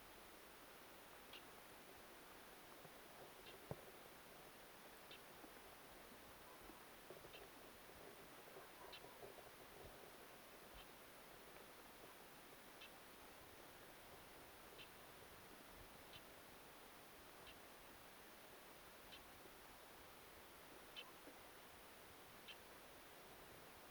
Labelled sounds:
Trumpeter Finch (Bucanetes githagineus)
- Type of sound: call
- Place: Hassilabied, Errachidia Province, Drâa-Tafilalet, Morocco
- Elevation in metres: 750
- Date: 2022-02-26 09:00